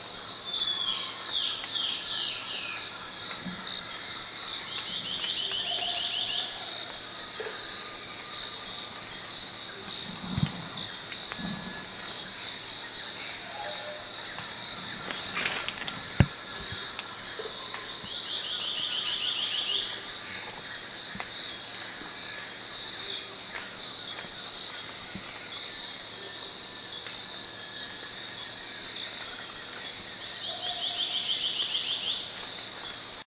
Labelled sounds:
Rose-breasted Chat (Granatellus pelzelni)
- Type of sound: song